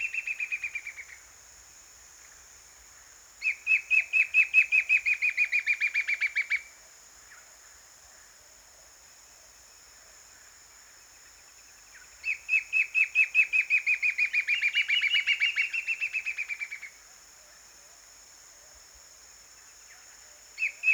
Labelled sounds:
Black-tailed Antbird (Myrmoborus melanurus)
- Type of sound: song